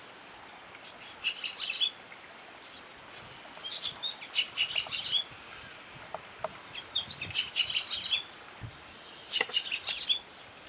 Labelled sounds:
Purple-throated Euphonia (Euphonia chlorotica)
- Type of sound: song
- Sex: female
- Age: adult
- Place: Reserva do Setor Sítio de Recreio Caraíbas-Goiânia, Goiás, Brazil
- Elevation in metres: 750
- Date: 2021-04-11 11:40